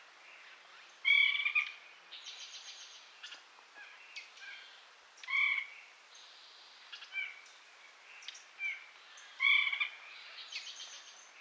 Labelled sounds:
White-breasted Nuthatch (Sitta carolinensis)